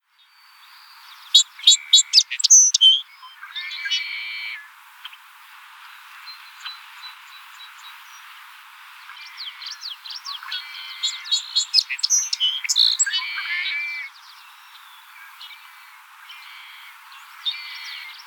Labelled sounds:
Song Sparrow (Melospiza melodia)
- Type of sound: song
- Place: Oso Flaco Lake, Nipomo, California, United States
- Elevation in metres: 0
- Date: 1998-03-01